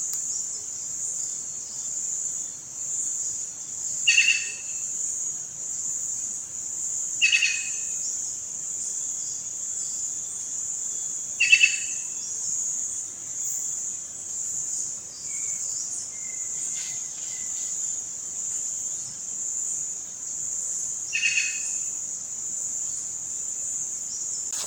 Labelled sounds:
Black-chested Jay (Cyanocorax affinis)
- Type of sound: song